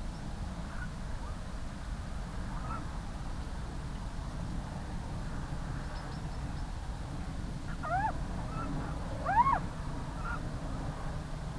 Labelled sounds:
Little Owl (Athene noctua)